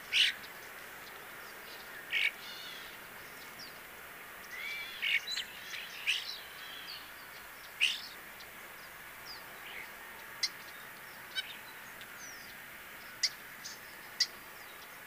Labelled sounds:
Common Starling (Sturnus vulgaris)
- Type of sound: song